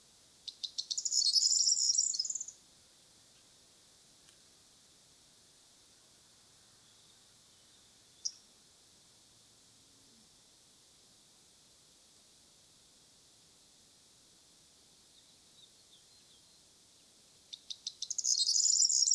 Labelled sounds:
Corn Bunting (Emberiza calandra)
- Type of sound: song